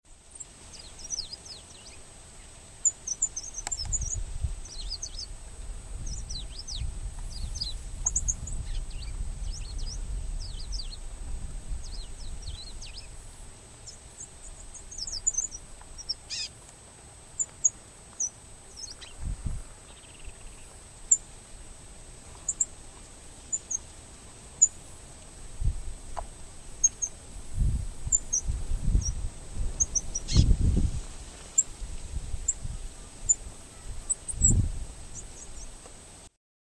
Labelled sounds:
Coal-crested Finch (Charitospiza eucosma)
- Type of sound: subsong
- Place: Apa do Rio São Bartolomeu, DF, Brazil
- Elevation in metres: 1120
- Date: 2008-07-13